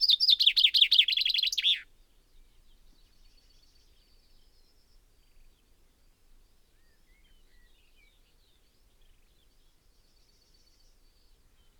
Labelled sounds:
Common Chaffinch (Fringilla coelebs)
- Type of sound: song